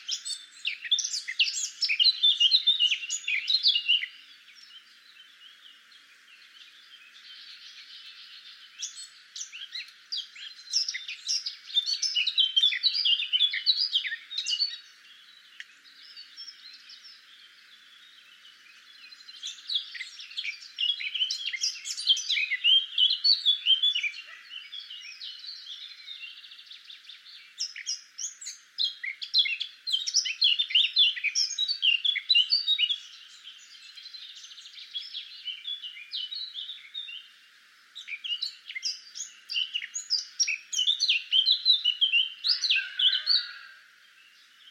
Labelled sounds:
Eurasian Blackcap (Sylvia atricapilla)
- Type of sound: song